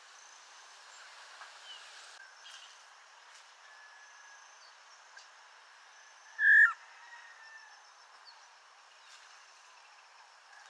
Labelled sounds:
Lesser Ground Cuckoo (Morococcyx erythropygus)